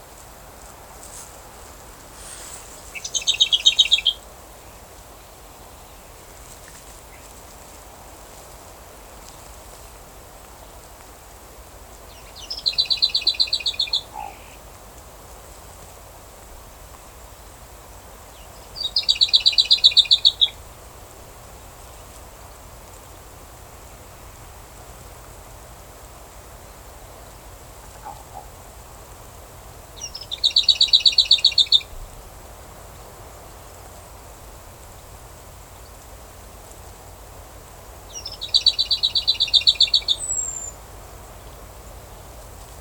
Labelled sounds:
Lesser Whitethroat (Curruca curruca)
- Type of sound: song
- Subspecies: curruca
- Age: adult
- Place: Whitburn Coastal Park, Tyne and Wear, England, United Kingdom
- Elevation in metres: 10
- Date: 2020-05-05 07:00
- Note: Filtered to reduce wind noise